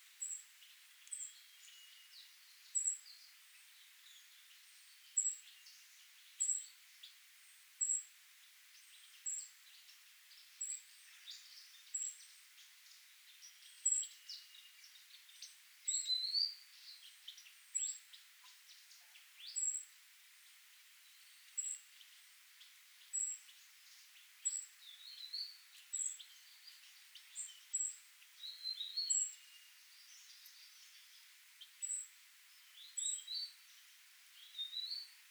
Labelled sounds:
Ferruginous Flycatcher (Muscicapa ferruginea)
- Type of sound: call